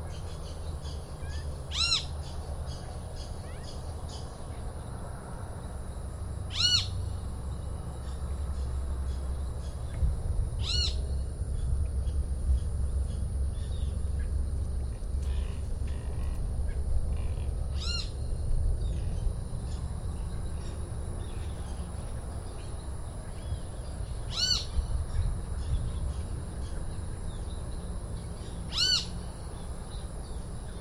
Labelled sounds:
Great Kiskadee (Pitangus sulphuratus)
- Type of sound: call